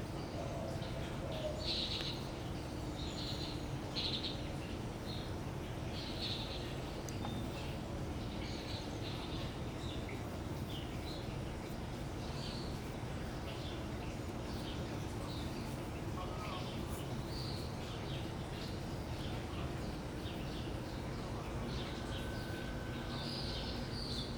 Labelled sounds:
Antillean Nighthawk (Chordeiles gundlachii)
- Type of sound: call